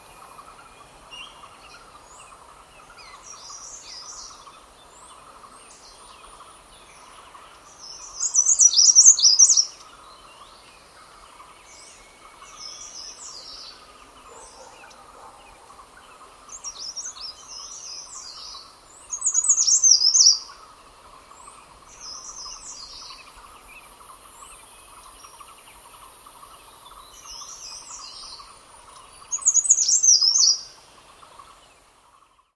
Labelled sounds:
Kloss's Leaf Warbler (Phylloscopus ogilviegranti)
- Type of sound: song